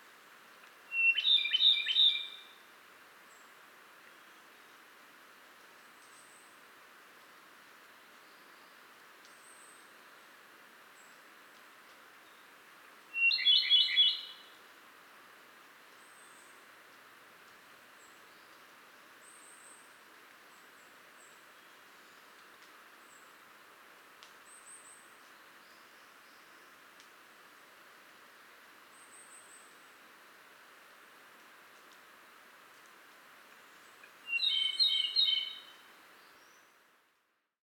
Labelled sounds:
Ryukyu Robin (Larvivora komadori)
- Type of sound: song